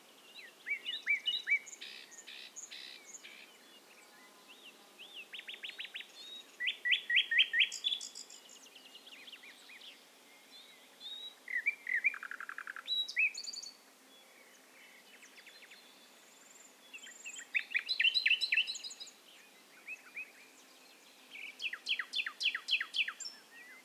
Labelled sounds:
Common Nightingale (Luscinia megarhynchos)
- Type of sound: song